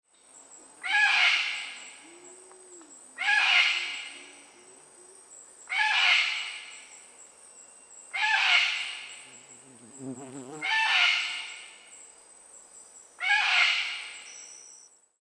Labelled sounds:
Sulphur-crested Cockatoo (Cacatua galerita)
- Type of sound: call
- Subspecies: triton
- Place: Paupe, Frieda River, East Sepik Province, Papua New Guinea
- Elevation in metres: 65
- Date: 2010-06-03 15:15